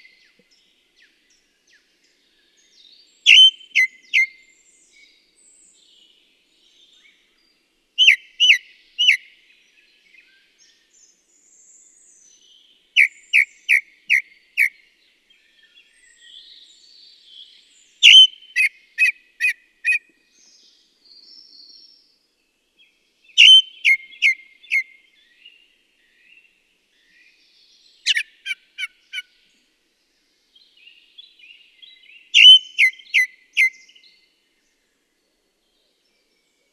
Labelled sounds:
Ring Ouzel (Turdus torquatus)
- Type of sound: song